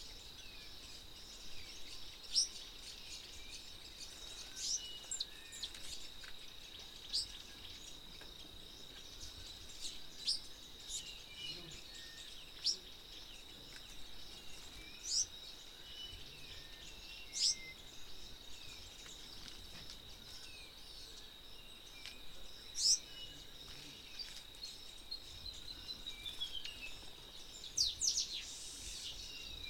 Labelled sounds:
Baglafecht Weaver (Ploceus baglafecht)
- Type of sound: song